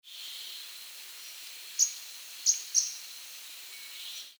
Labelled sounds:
White-tailed Blue Flycatcher (Elminia albicauda)
- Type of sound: call
- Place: Echuya Central Forest Reserve, Kabale, Western Region, Uganda
- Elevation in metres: 2400
- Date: 2015-02-25 10:10
- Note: Individual foraging at mid-level. Habitat: primary montane forest, secondary growth forest